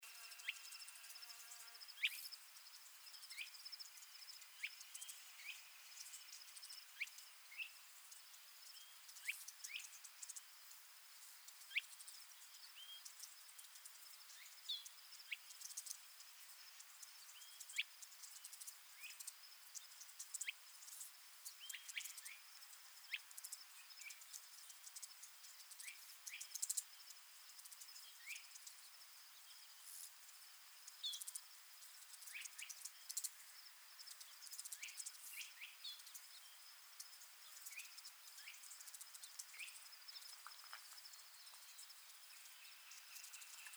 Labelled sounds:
Brown-crested Flycatcher (Myiarchus tyrannulus)
- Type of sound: call
- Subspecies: magister
- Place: Alamo Canyon, Organ Pipe Cactus N.M., Arizona, United States
- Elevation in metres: 700
- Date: 2012-08-20 08:53
- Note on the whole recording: calls from family group, slow whip calls (presumably from adults), some juvenile type calls; 1st recording of this family group